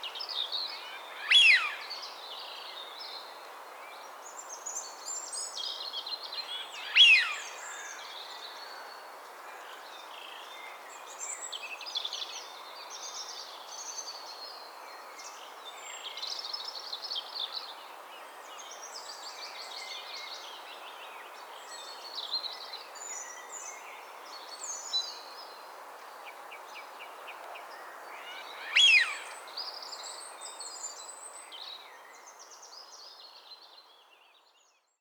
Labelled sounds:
Eurasian Wigeon (Mareca penelope)
- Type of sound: song